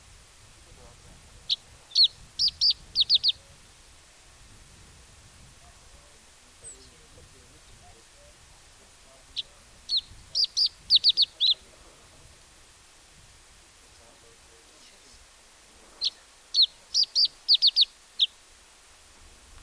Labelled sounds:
Tibetan Bunting (Emberiza koslowi)
- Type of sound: song